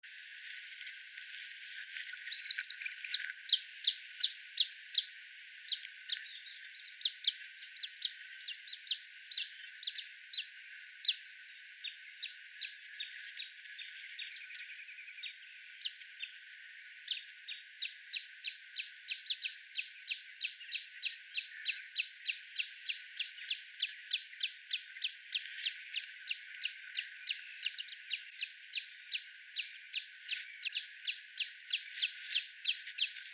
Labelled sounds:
Wood Sandpiper (Tringa glareola)
- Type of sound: alarm call
- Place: Novocheboksarsk, gorod Novocheboksarsk, Chuvash Republic, Russian Federation
- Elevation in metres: 60
- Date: 2014-07-13 08:30